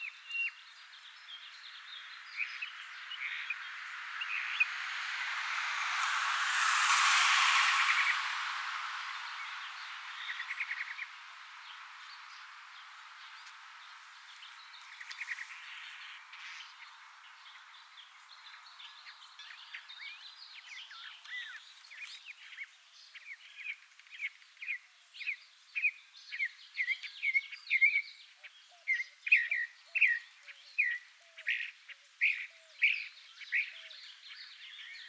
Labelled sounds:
Northern Mockingbird (Mimus polyglottos)
- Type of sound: song